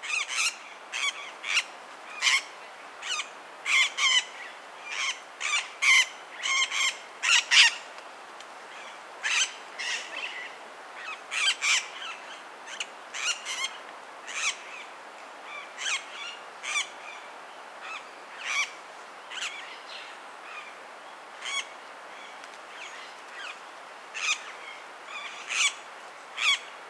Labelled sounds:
Austral Parakeet (Enicognathus ferrugineus)
- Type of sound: call